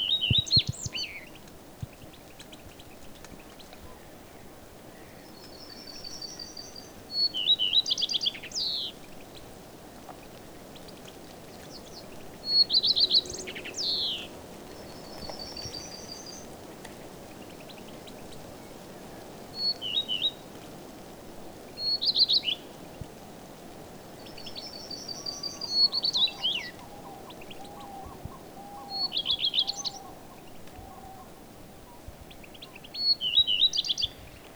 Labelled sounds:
Common Redstart (Phoenicurus phoenicurus)
- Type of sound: song
- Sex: male
- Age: adult
- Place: Landkreis Nienburg/Weser (near Steyerberg), Detmold, Niedersachsen, Germany
- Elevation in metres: 30
- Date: 2023-05-01 14:30